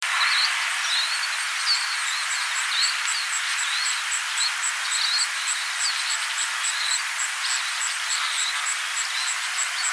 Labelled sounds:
Least Sandpiper (Calidris minutilla)
- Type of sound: call
- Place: Smith Bybee Wetlands, North Portland, Multnomah County, Oregon, United States
- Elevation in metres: 0
- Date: 2019-08-22 14:25